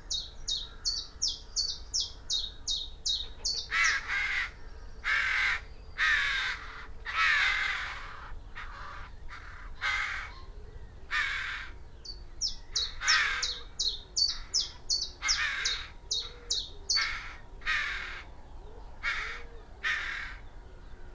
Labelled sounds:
Carrion Crow (Corvus corone)